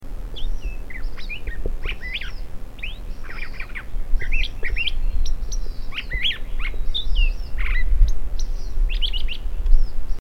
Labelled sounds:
Curve-billed Thrasher (Toxostoma curvirostre)
- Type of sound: song
- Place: San Miguel de Allende, Jardin Botanico, Mexico
- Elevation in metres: 1900
- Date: 2013-03-24 09:00
- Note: parasitic noise due to cable